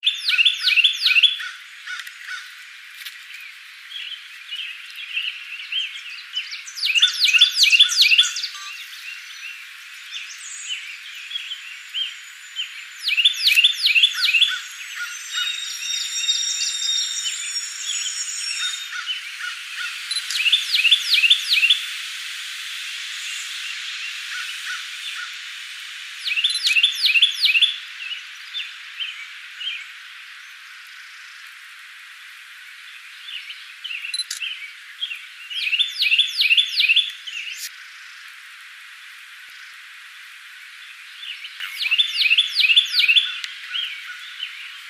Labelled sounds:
Carolina Wren (Thryothorus ludovicianus)
- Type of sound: call, song
- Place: 1, Charlotte (near Charlotte), Mecklenburg, North Carolina, United States
- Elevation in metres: 190
- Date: 2013-04-25 10:30